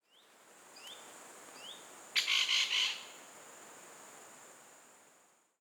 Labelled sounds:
Great Spotted Woodpecker (Dendrocopos major)
- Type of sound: flight call
- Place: Gmina Jeleśnia (near Námestovo), Żywiec County, Silesian Voivodeship, Poland
- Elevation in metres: 1300
- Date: 2021-08-20 15:30
- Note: Mixed, mountain forest. ME 66, Tascam DR-100 MK III